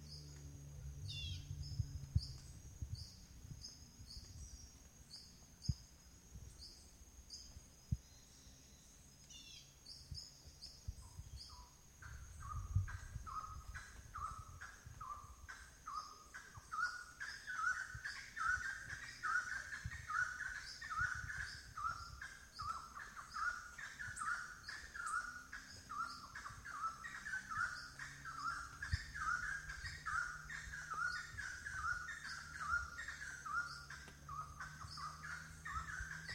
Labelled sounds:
Brown Wood Rail (Aramides wolfi)